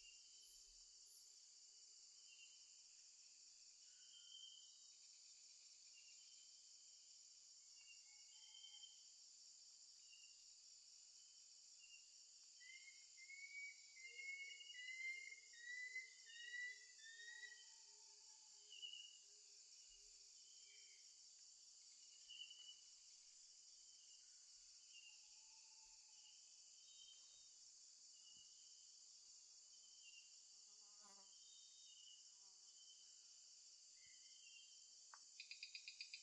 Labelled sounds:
Long-tailed Woodcreeper (Deconychura longicauda)
- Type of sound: song